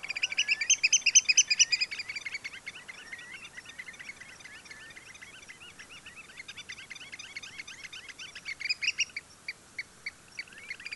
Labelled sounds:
Eurasian Oystercatcher (Haematopus ostralegus)
- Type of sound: flight call